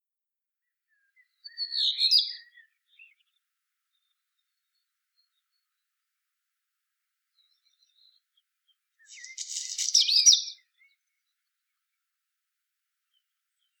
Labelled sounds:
Black Redstart (Phoenicurus ochruros)
- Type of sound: song
- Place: Neuve-Église, Bas-Rhin, Alsace, France
- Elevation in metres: 300
- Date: 2015-04-09 05:53